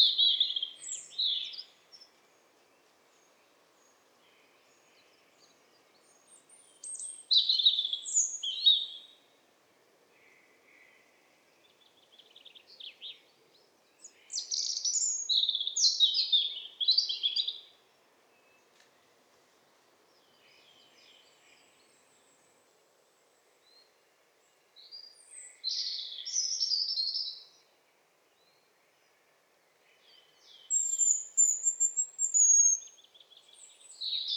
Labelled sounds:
Hazel Grouse (Tetrastes bonasia)
- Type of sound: song